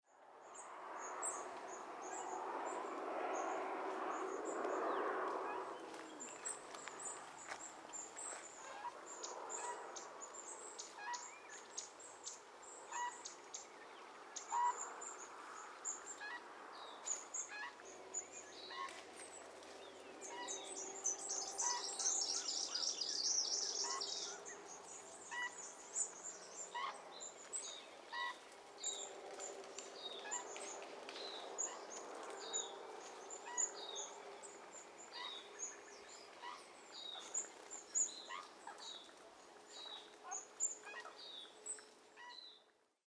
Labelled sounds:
Red-browed Finch (Neochmia temporalis)
- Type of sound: call, song
- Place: Bromfield Swamp, Queensland, Australia
- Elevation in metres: 750
- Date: 2015-08-19 08:30
- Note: Flock of birds in shrubs